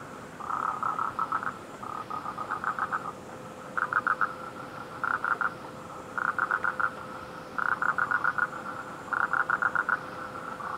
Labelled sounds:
Pepper Treefrog (Trachycephalus typhonius)